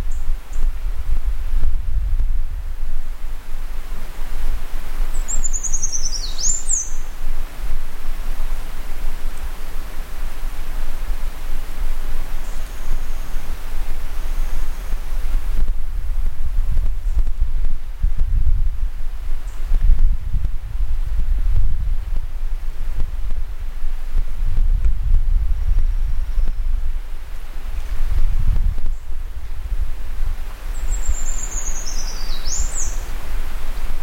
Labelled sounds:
Choco Vireo (Vireo masteri)
- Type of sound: song